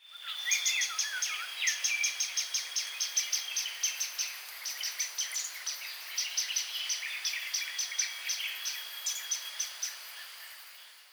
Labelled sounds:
Black-faced Prinia (Prinia melanops)
- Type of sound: song
- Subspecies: obscura
- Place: Kibira Forest NP (Teza), Burundi
- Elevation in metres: 2200
- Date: 2019-07-14 08:30